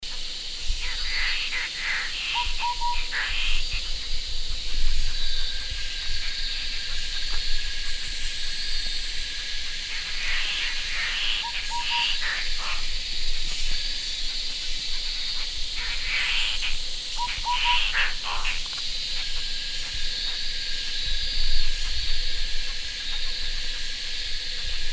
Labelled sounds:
Fluffy-backed Tit-Babbler (Macronus ptilosus)
- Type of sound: song
- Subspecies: reclusus
- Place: Kubah National Park, entrance road, Sarawak, Malaysia
- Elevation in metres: 240
- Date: 2014-02-16 11:39
- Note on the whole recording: Pair in response to playback. Same birds as XC196843